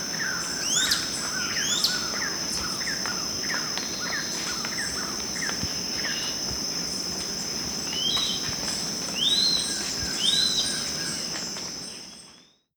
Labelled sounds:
Zimmer's Flatbill (Tolmomyias assimilis)
- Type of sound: call
- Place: Reserva Natural La Isla Escondida, Orito, Putumayo, Colombia
- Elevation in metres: 850
- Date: 2019-01-04 07:30
- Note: With a mixed flock, high in canopy